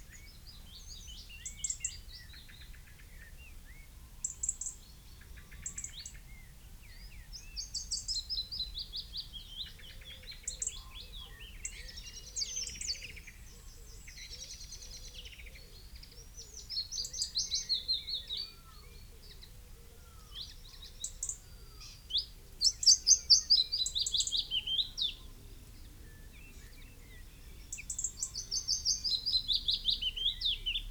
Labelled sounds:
Willow Warbler (Phylloscopus trochilus)